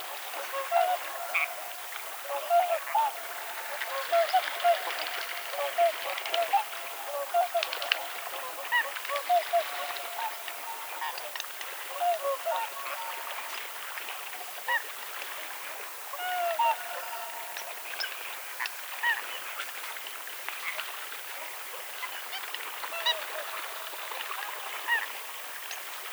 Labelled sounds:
Whooper Swan (Cygnus cygnus)
- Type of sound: call